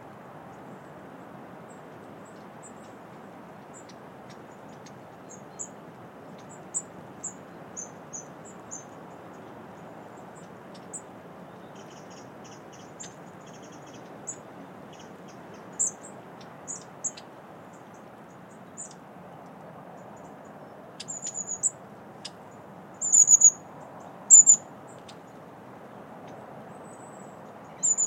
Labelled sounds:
Long-tailed Tit (Aegithalos caudatus)
- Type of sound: call